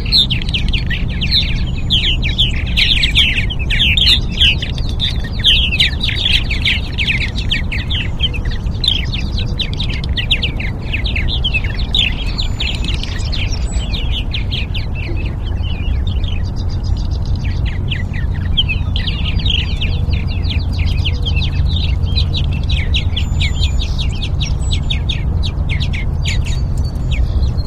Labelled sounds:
Purple Martin (Progne subis)